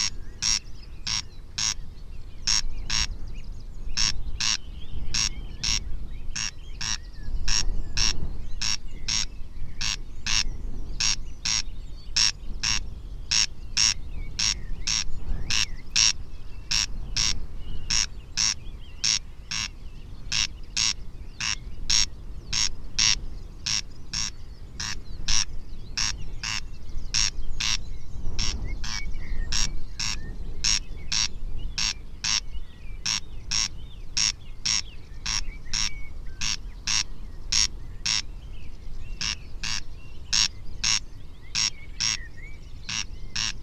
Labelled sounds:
Corn Crake (Crex crex)
- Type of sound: song